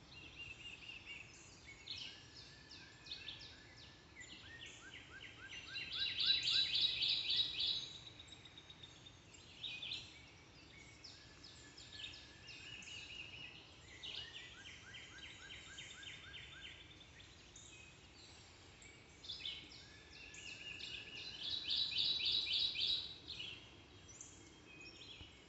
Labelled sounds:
Kentucky Warbler (Geothlypis formosa)
- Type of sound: song